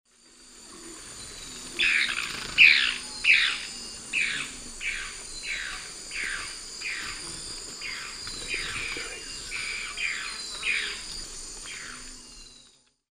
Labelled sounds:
Reddish-winged Bare-eye (Phlegopsis erythroptera)
- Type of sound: call
- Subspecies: erythroptera
- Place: Sucumbíos: 'La Selva Jungle Lodge', n bank Río Napo, Ecuador
- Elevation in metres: 220